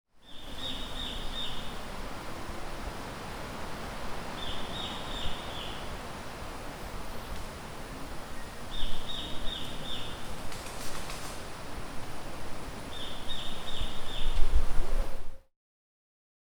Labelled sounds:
Melanesian Kingfisher (Todiramphus tristrami)
- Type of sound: call
- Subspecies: tristrami
- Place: New Georgia Group, Western Province, Solomon Islands
- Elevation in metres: 20
- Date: 2017-11-08 09:00